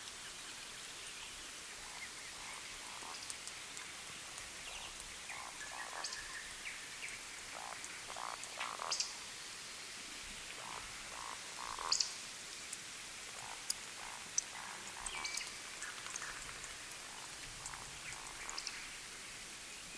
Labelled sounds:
Common Noctule (Nyctalus noctula)